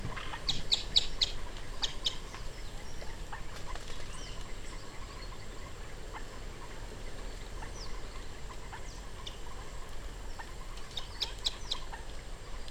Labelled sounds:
Northern Jacana (Jacana spinosa)
- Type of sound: alarm call
- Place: Pijijiapan, Chiapas, Mexico
- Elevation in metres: 0
- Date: 2017-09-06 12:00